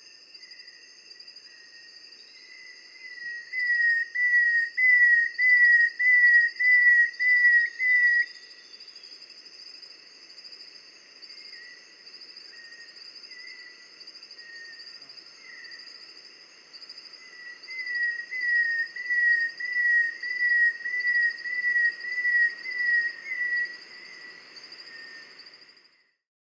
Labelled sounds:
Black-throated Antshrike (Frederickena viridis)
- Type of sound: song